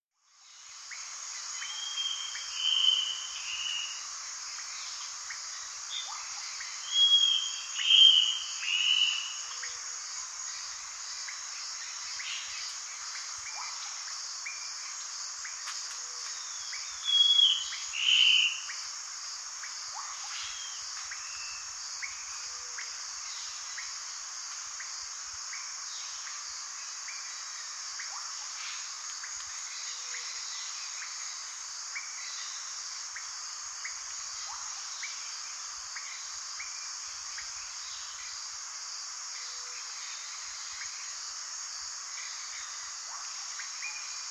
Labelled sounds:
Black-spotted Bare-eye (Phlegopsis nigromaculata)
- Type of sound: song
- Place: Manu Amazonia Lodge, Cuzco 200 -, Peru
- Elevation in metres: 500
- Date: 2009-07-22 08:00